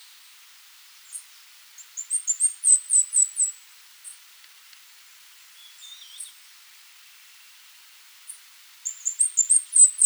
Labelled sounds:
Sao Francisco Sparrow (Arremon franciscanus)
- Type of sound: song